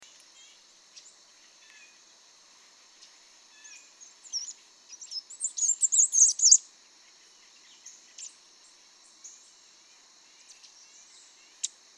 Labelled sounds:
Black-and-white Warbler (Mniotilta varia)
- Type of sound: call, flight call, subsong
- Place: Elsen's Hill, DuPage County, Illinois, United States
- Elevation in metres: 240
- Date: 2020-09-04 08:16